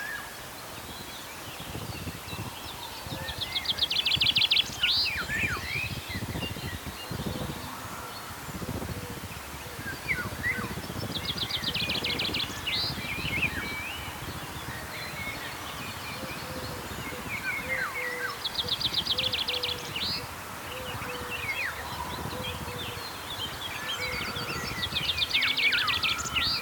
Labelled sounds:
Eurasian Golden Oriole (Oriolus oriolus)
- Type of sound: song